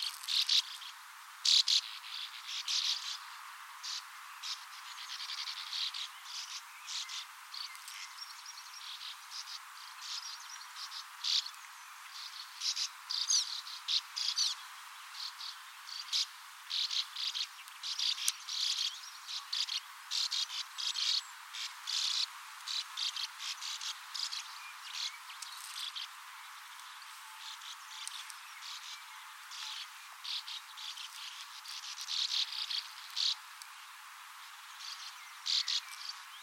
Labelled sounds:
Sand Martin (Riparia riparia)
- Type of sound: call